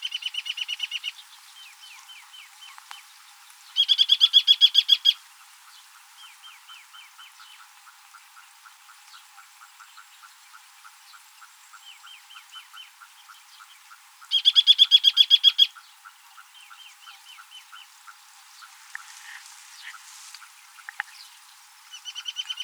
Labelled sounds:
Reed Parrotbill (Calamornis heudei)
- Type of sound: song